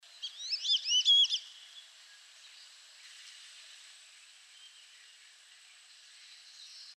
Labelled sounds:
Black-bellied Whistling Duck (Dendrocygna autumnalis)
- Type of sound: call
- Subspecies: fulgens
- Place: Presa Chiculi, Rio Yaqui, Sonora, Mexico
- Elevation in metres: 40
- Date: 2018-05-09 07:45